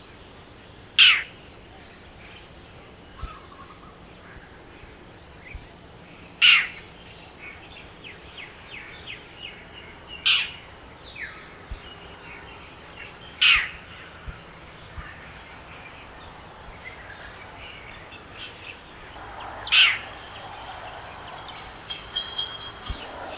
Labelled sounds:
Indochinese Roller (Coracias affinis)
- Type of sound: song